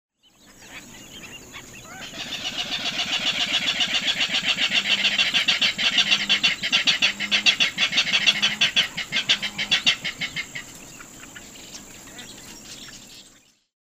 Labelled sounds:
Ridgway's Rail (Rallus obsoletus)
- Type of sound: call
- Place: McDonald Rd, Niland, Imperial County, California, United States
- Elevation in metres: -70
- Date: 2020-07-09 05:41